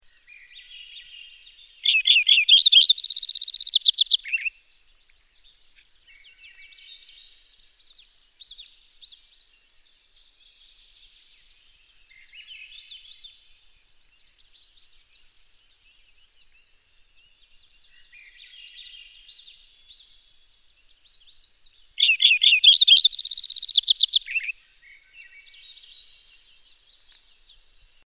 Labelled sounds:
Lincoln's Sparrow (Melospiza lincolnii)
- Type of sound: song
- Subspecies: lincolnii
- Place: Moscovic Road, Aroostook Co., Maine, United States
- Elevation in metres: 230
- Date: 2011-05-29 08:15